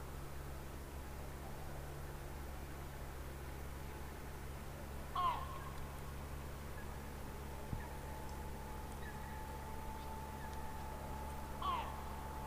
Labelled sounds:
Eurasian Bittern (Botaurus stellaris)
- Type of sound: nocturnal flight call